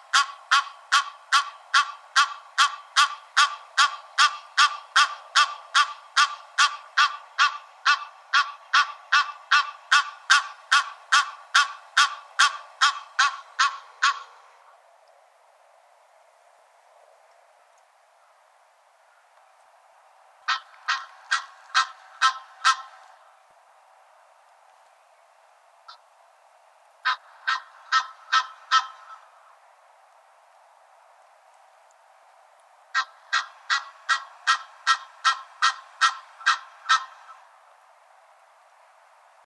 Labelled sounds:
Egyptian Goose (Alopochen aegyptiaca)
- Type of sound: call